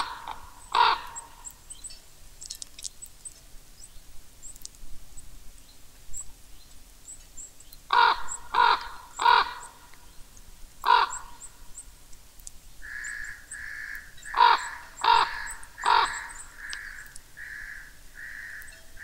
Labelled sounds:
Northern Raven (Corvus corax)
- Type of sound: call